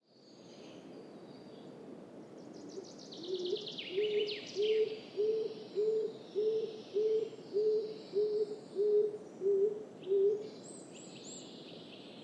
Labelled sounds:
Stock Dove (Columba oenas)
- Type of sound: song
- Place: Stolowe Mts. NP, Gmina Szczytna (near Szczytna), Powiat kłodzki, Województwo dolnośląskie, Poland
- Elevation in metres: 700
- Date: 2022-07-04 07:10